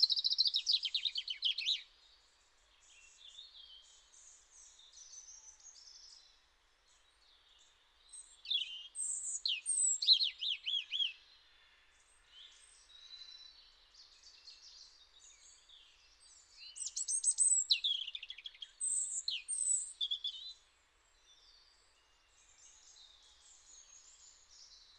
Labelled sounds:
European Robin (Erithacus rubecula)